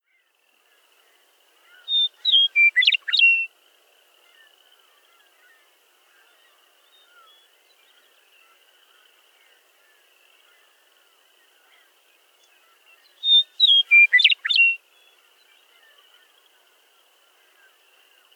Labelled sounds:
Western Meadowlark (Sturnella neglecta)
- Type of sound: song
- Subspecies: neglecta
- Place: Amalga, Cache County, Utah, United States
- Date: 2012-03-27 12:00